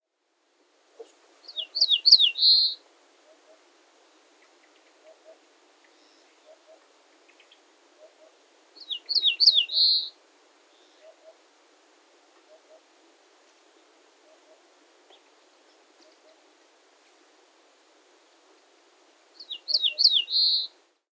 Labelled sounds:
Ortolan Bunting (Emberiza hortulana)
- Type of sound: song
- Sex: male
- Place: Ayaş, Ankara, Turkey
- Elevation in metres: 1200
- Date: 2023-05-01 09:00